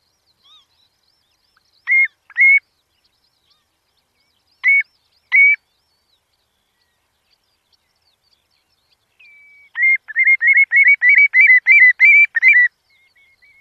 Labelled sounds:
Common Redshank (Tringa totanus)